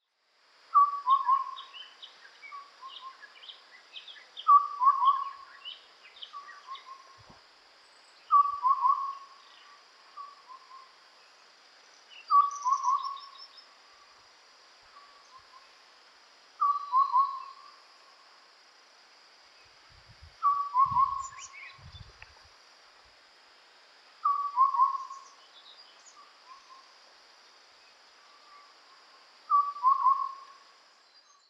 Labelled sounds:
White-browed Scimitar Babbler (Pomatorhinus schisticeps)
- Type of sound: song
- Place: Muang Nan Highlands - Forest NW, Luang Prabang, Laos
- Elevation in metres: 1400
- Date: 2022-05-01 07:00
- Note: Not sure of ssp. in this location - ripponi or humilis?